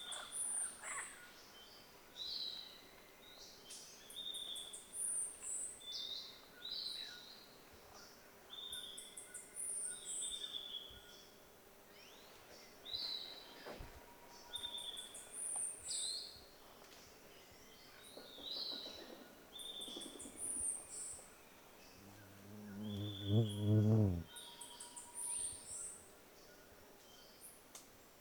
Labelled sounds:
Pectoral Sparrow (Arremon taciturnus)
- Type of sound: song